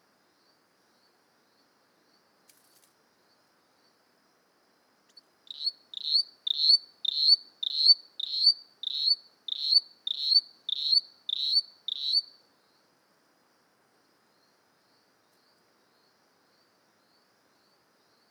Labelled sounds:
Dalat Bush Warbler (Locustella idonea)
- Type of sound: song